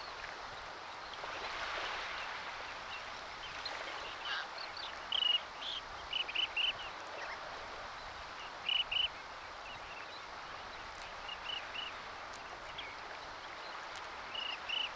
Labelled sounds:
Lesser Sand Plover (Charadrius mongolus)
- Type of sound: call